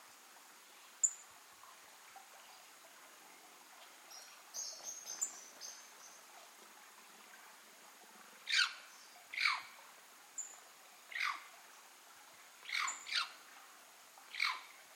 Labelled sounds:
Black-throated Magpie-Jay (Calocitta colliei)
- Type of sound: call